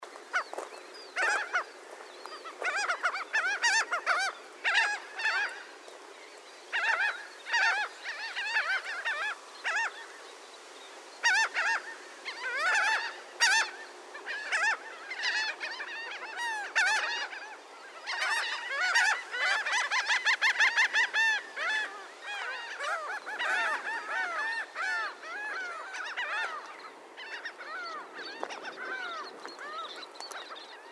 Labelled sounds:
Laughing Gull (Leucophaeus atricilla)
- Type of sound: call
- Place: East Jetty, Cameron Par., LA, United States
- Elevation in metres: 0
- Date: 2015-04-20 17:30